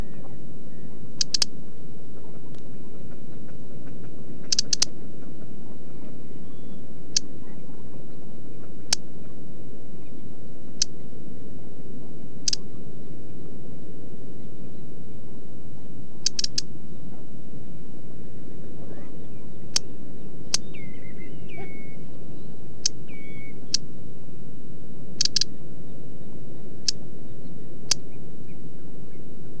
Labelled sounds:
Sedge Warbler (Acrocephalus schoenobaenus)
- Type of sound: call
- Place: Carne, Wexford, County Wexford, Ireland
- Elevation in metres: 0
- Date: 2022-08-21 07:00